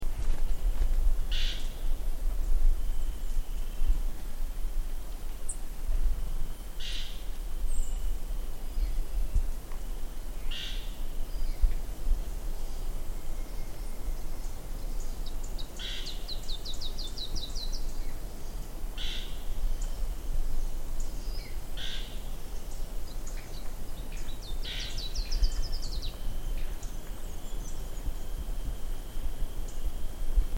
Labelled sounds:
Black-collared Jay (Cyanolyca armillata)
- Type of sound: call
- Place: La Sofia road, Sucumbios, Ecuador
- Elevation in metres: 2440
- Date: 2012-01-17 07:30